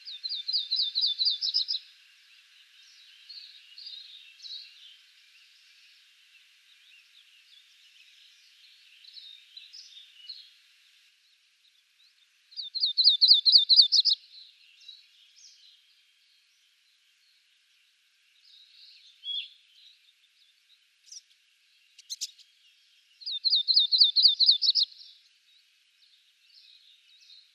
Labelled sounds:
Audubon's Warbler (Setophaga auduboni)
- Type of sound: song